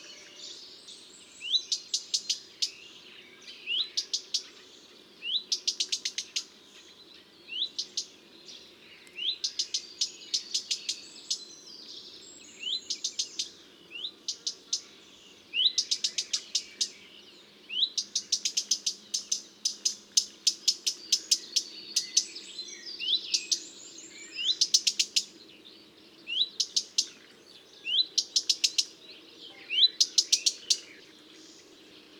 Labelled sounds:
Common Redstart (Phoenicurus phoenicurus)
- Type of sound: alarm call, call
- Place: Penderi, Valles pagasts, Latvia
- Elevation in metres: 40
- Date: 2006-07-10 04:53